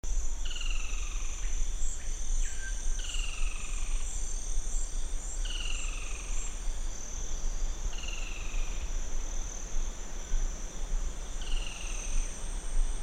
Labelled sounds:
Olive-backed Foliage-gleaner (Automolus infuscatus)
- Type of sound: song
- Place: Manaus, Amazonas, Brazil
- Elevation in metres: 120
- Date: 2011-01-23 08:00